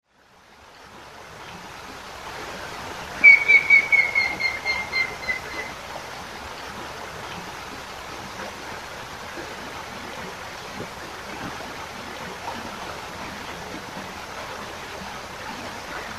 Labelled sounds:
Grey-headed Woodpecker (Picus canus)
- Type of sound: song
- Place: Lippitte, Strelcha, Pazardzhik Province, Bulgaria
- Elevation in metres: 480
- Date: 2016-03-06 15:59
- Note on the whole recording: Distant bird, 100 m away